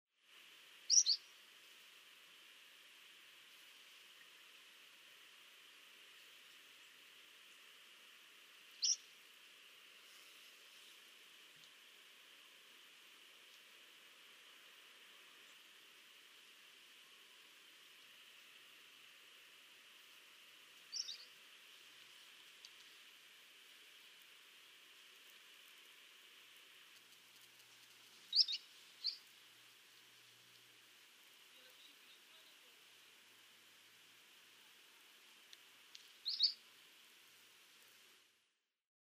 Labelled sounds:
Water Pipit (Anthus spinoletta)
- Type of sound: call
- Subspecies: spinoletta
- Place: Vysoké Tatry, Poprad, Prešovský kraj, Slovakia
- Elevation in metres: 2200
- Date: 2020-08-08 12:00